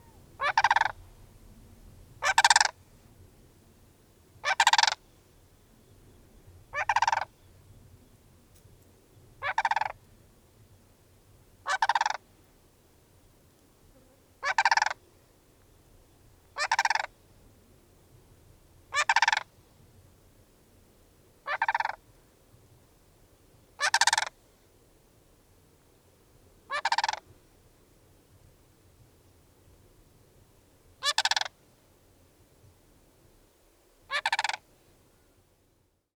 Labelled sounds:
Sandhill Crane (Antigone canadensis)
- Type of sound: alarm call